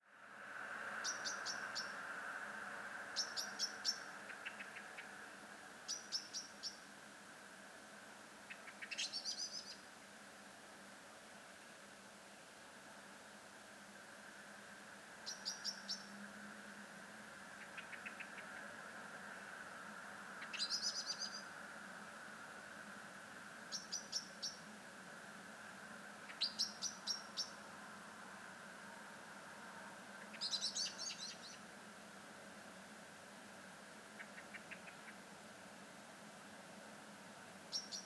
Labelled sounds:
Common Blackbird (Turdus merula)
- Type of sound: call
- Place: Tychy Hetmańska (near Tychy), Tychy, śląskie, Poland
- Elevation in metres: 260
- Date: 2020-02-09 06:23
- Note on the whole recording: Nocturnal recording in the city, high pass filter 1500 Hz 6 dB, ZOOM H1n